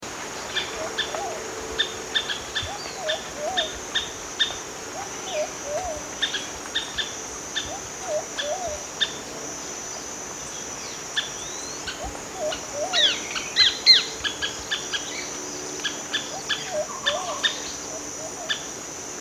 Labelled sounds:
Grey-capped Flycatcher (Myiozetetes granadensis)
- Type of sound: call, song
- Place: Rio Javarí, AM. Reserva Natural Palmarí, Brazil
- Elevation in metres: 80
- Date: 2020-09-22 08:00